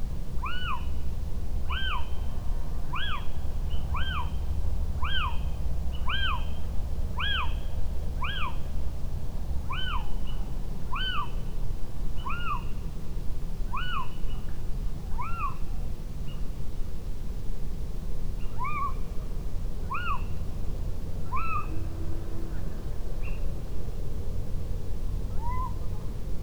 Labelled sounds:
Little Owl (Athene noctua)
- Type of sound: call